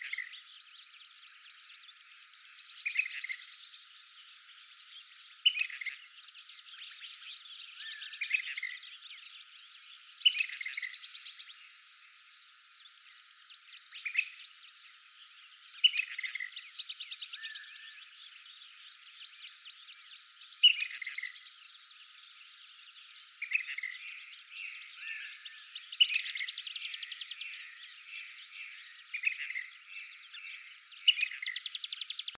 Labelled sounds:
Ash-throated Flycatcher (Myiarchus cinerascens)
- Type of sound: dawn song